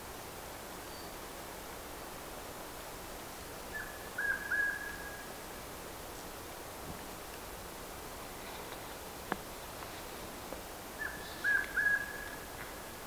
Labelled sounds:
Tawny Antpitta (Grallaria quitensis)
- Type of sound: song